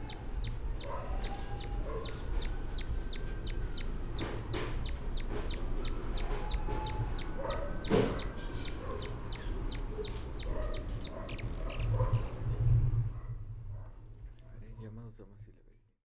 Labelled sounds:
Berylline Hummingbird (Saucerottia beryllina)
- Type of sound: alarm call